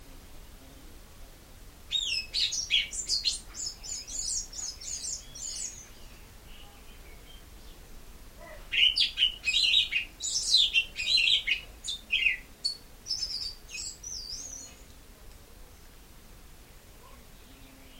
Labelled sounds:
Yellow-legged Thrush (Turdus flavipes)
- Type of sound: song
- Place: Ocaña, Agua de la Virgen, Cerro de la virgen, Norte de Santander, Colombia
- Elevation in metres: 1600
- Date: 2005-07-28 9:38